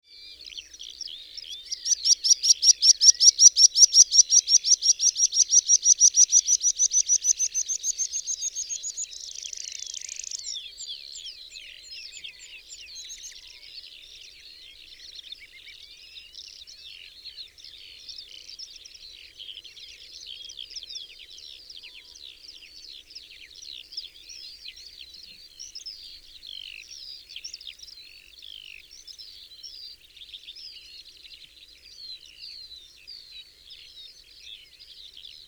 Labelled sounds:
Meadow Pipit (Anthus pratensis)
- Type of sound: song
- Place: Sejny, sejneński, podlaskie, Poland
- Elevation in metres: 130
- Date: 2016-06-29 9:00
- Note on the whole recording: By standing bird